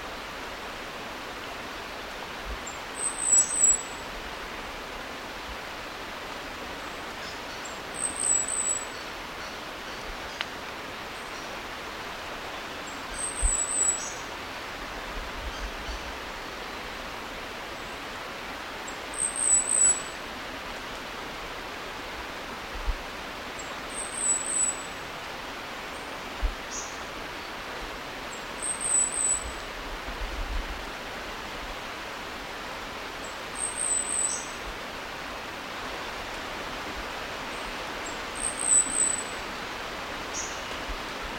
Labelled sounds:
Sulawesi Bush Warbler (Locustella castanea)
- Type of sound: song